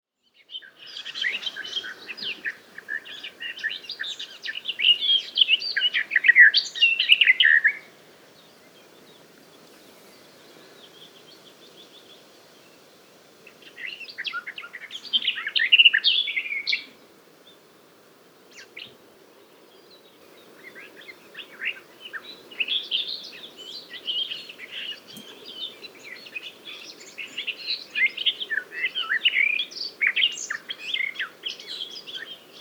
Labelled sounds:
Garden Warbler (Sylvia borin)
- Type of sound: song
- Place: Stange, Hedmark, Norway
- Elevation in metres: 150
- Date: 2019-06-02 13:40